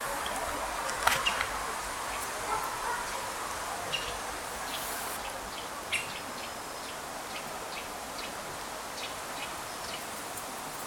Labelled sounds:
Syrian Woodpecker (Dendrocopos syriacus)
- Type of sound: call
- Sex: male
- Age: adult
- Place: Policlinica (near București), Comuna Chiajna, Județul Ilfov, Romania
- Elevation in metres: 110
- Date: 2023-08-07 11:09